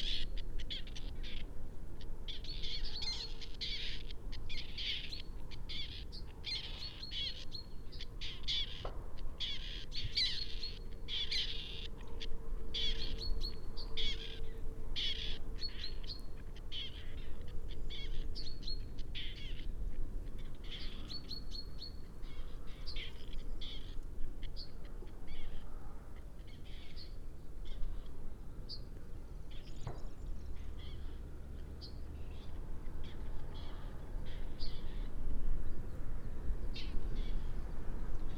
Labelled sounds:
Grey Partridge (Perdix perdix)